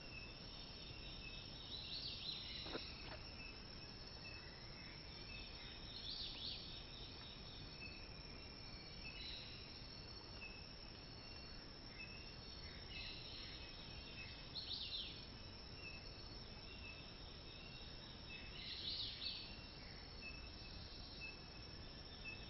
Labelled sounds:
Dusky-capped Greenlet (Pachysylvia hypoxantha)
- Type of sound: song